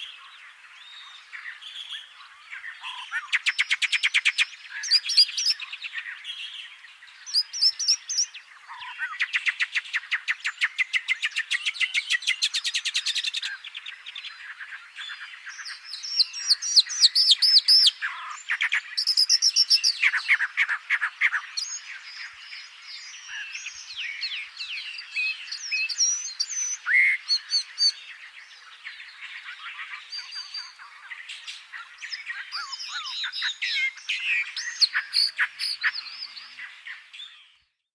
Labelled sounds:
Long-tailed Mockingbird (Mimus longicaudatus)
- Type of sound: song